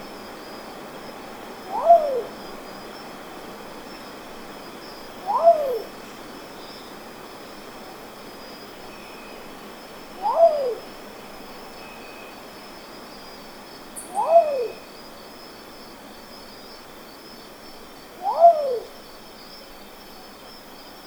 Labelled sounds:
Long-tailed Potoo (Nyctibius aethereus)
- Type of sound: canto